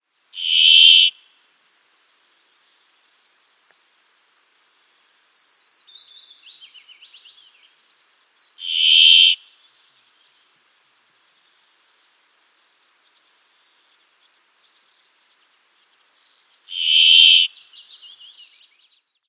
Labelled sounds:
Brambling (Fringilla montifringilla)
- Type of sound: song
- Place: Melkefoss, Sør-Varanger, Finnmark, Norway
- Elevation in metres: 30
- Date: 2018-06-10 11:30